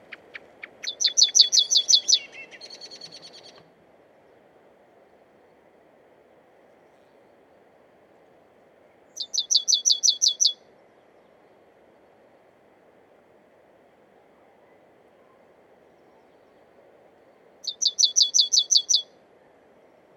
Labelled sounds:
White-capped Bunting (Emberiza stewarti)
- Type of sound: song
- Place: Kara-Kulja District, Osh Province, Kyrgyzstan
- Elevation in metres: 2200
- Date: 2015-05-26 09:30